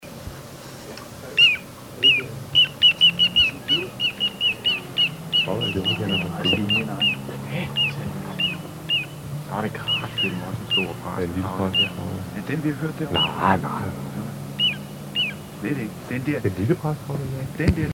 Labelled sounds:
Little Ringed Plover (Charadrius dubius)
- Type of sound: call
- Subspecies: curonicus
- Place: Finland Oulu, Finland
- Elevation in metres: 0
- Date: 1982-06-27